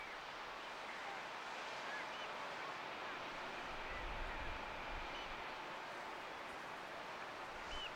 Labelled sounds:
Eurasian Oystercatcher (Haematopus ostralegus)
- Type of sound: call
- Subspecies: ostralegus
- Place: White Strand Beach, Miltown Malbay, County Clare, Ireland
- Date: 2018-08-18 12:10
- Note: Called intermittently on the beach